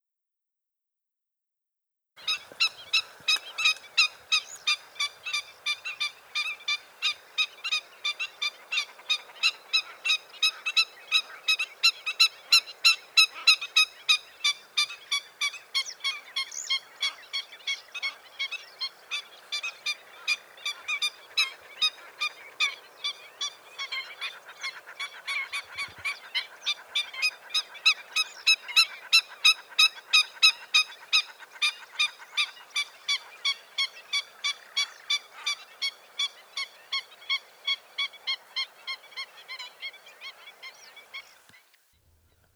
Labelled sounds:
Black-winged Stilt (Himantopus himantopus)
- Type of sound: alarm call
- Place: es Salobrar de Campos, Mallorca, Illes Balears, Spain
- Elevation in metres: 3
- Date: 2017-05-13 21:00
- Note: Highpass filtered. Original 24-bit 96kHz recording available from recorder